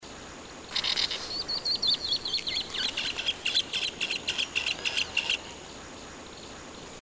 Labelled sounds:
Amazon Kingfisher (Chloroceryle amazona)
- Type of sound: song
- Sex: male
- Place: Finca San Jorge, Morelia/Caquetá, Colombia
- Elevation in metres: 240
- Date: 2021-04-13 11:30
- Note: sobre la rivera del rio Bodoquero